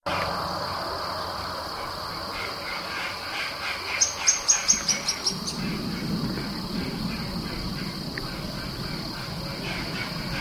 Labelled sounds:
Streaked Xenops (Xenops rutilans)
- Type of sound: song
- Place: Rosário Oeste, Mato Grosso, Brazil
- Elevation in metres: 200
- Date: 2013-11-25 17:30